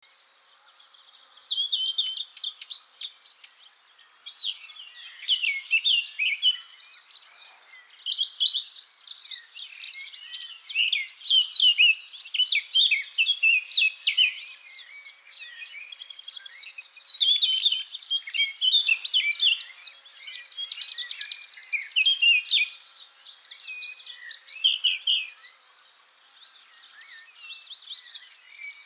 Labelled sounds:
Eurasian Blackcap (Sylvia atricapilla)
- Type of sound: song
- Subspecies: heineken
- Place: Embalse de Valle Molina, Tenerife, Canary Islands, Spain
- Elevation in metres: 400
- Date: 2010-03-10 13:08
- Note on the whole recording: Imitations of Tenerife Robin and Eurasian Blackbird Ssp. cabrerae